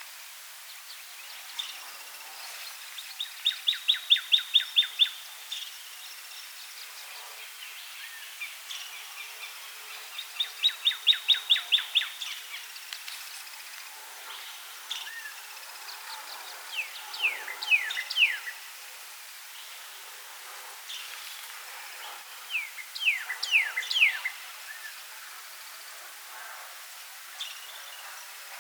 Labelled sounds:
Pyrrhuloxia (Cardinalis sinuatus)
- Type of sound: song